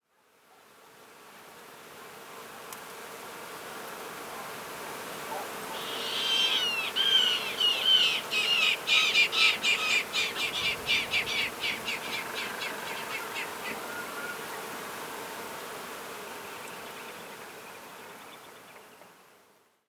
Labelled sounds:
Chimango Caracara (Milvago chimango)
- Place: Laguna Batuco, Región Metropolitana, Chile
- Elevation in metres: 480
- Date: 2022-03-27 19:00